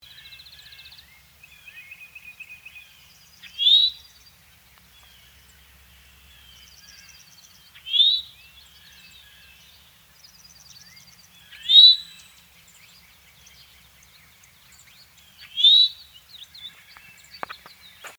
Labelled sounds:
Eastern Towhee (Pipilo erythrophthalmus)
- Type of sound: call
- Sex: male
- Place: Tama (near Burlington), Des Moines, Iowa, United States
- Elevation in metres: 220
- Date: 2019-03-28 09:00
- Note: About 30ft away in edge of woodland